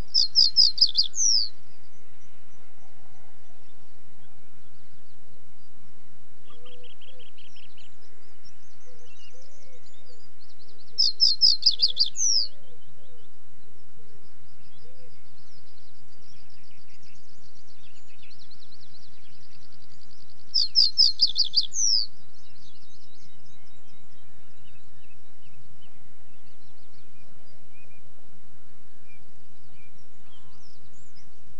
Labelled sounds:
Common Reed Bunting (Emberiza schoeniclus)
- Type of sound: song